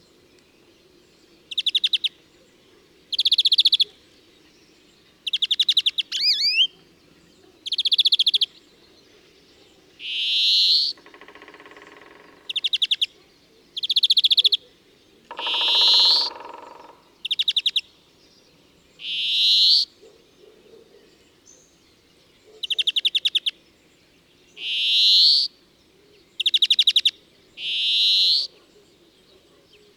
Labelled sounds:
European Greenfinch (Chloris chloris)
- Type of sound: call, song
- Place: Penderi, Valles pagasts, Latvia
- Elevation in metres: 40
- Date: 2005-07-10 05:20